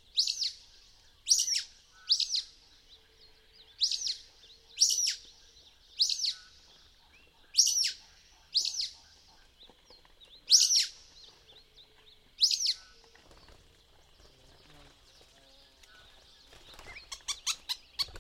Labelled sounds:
Sulphur-bellied Flycatcher (Myiodynastes luteiventris)